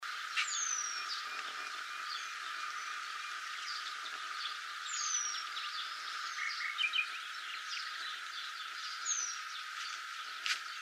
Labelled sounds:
Eurasian Penduline Tit (Remiz pendulinus)
- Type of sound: call
- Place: paseo de san juan de aznalfarache, sevilla, andalucía, Spain
- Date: 2015-04-11